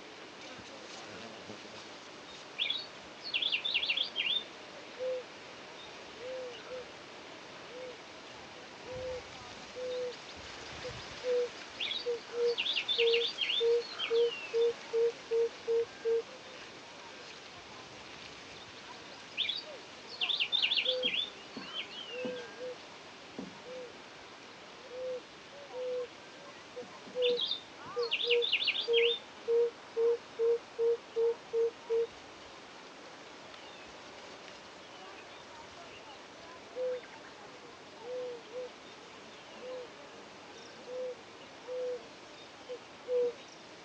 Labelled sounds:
Blue-spotted Wood Dove (Turtur afer)
- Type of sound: song